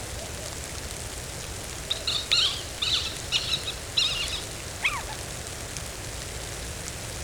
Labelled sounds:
Little Owl (Athene noctua)
- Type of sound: alarm call, call
- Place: Chassey, Côte-d'Or, Bourgogne-Franche-Comté, France
- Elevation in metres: 320
- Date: 2023-03-22 21:06